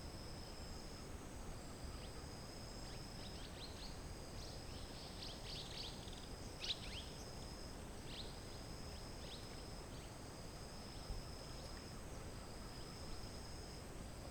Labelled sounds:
White-banded Swallow (Atticora fasciata)
- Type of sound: song